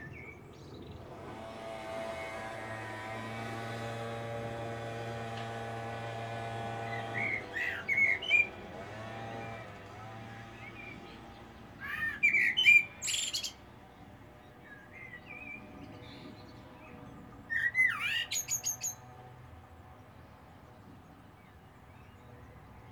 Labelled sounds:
Common Blackbird (Turdus merula)
- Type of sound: song